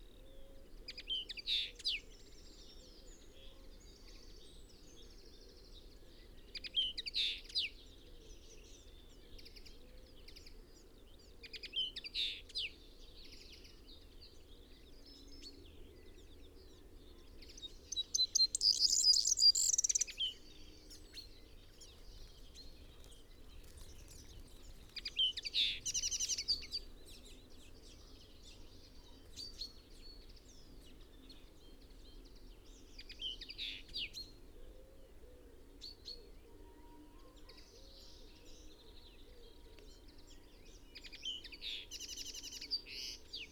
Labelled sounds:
Corn Bunting (Emberiza calandra)
- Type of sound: song